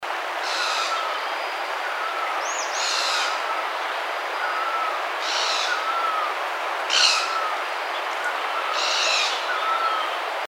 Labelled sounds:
Great Barbet (Psilopogon virens)
- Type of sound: call
- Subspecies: virens
- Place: Emei Feng, Fujian, China
- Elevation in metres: 1200
- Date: 2014-05-14 08:10